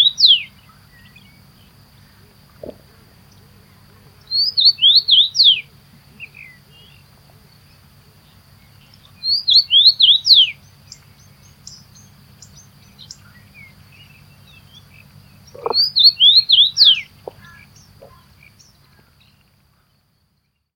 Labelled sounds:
Common Rosefinch (Carpodacus erythrinus)
- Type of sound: song